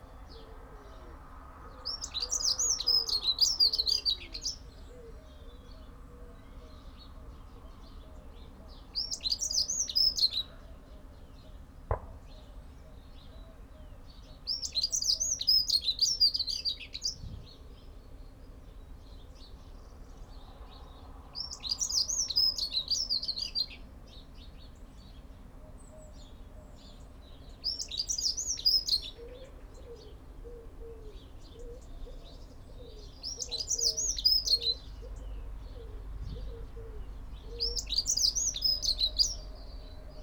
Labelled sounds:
Dunnock (Prunella modularis)
- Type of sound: song
- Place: Ryedale District (near Helperthorpe), North Yorkshire, England, United Kingdom
- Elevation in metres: 80
- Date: 2023-02-07 07:50